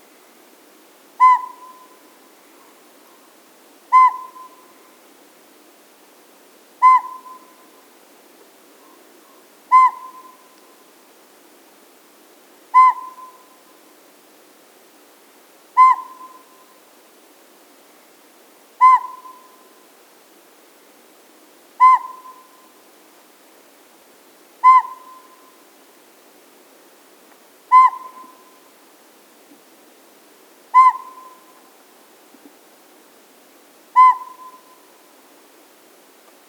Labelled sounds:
Northern Pygmy Owl (Glaucidium californicum)
- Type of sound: call